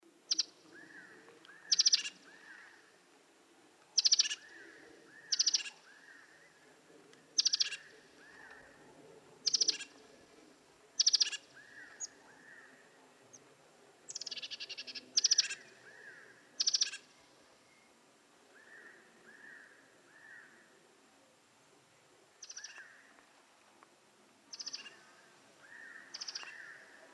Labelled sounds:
Juniper Titmouse (Baeolophus ridgwayi)
- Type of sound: call
- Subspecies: zaleptus
- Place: Glass Mountain, Mono, California, United States
- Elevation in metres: 2100
- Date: 1995-07-03
- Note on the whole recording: pinyons on lower slopes